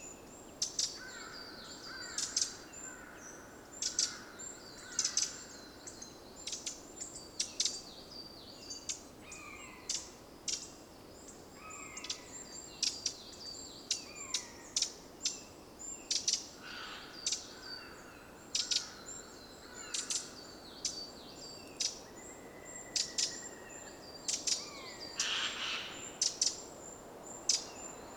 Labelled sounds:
Eurasian Wren (Troglodytes troglodytes)
- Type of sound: call